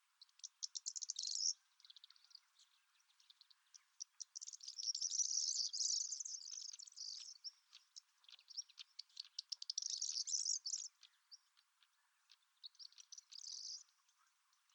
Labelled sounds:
Corn Bunting (Emberiza calandra)
- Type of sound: song
- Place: Istres, Bouches-du-Rhône, Provence-Alpes-Côte d'Azur, France
- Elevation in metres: 30
- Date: 2018-10-21 09:30